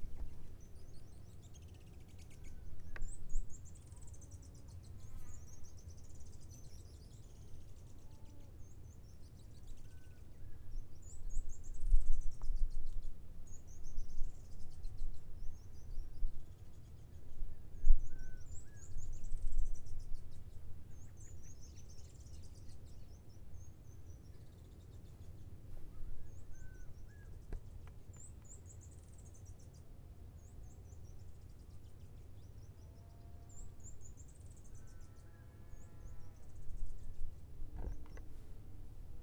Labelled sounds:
Black-tailed Trainbearer (Lesbia victoriae)
- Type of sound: song
- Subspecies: victoriae
- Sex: male
- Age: adult
- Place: bosque comuna Tola Chica, cerro Ilaló, prov. Pichincha, Ecuador
- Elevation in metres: 3100
- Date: 2016-11-25 07:00
- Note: two males in active interaction and display from perches and in flight